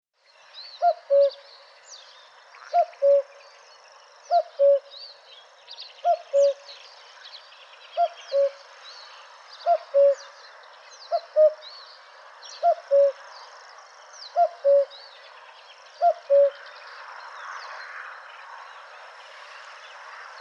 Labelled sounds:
Common Cuckoo (Cuculus canorus)